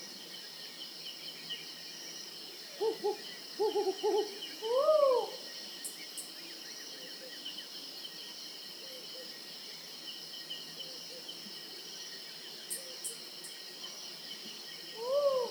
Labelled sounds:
African Wood Owl (Strix woodfordii)